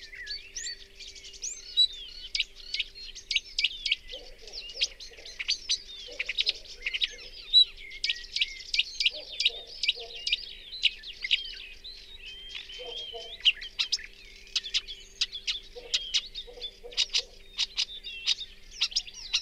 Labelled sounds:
Marsh Warbler (Acrocephalus palustris)
- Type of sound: song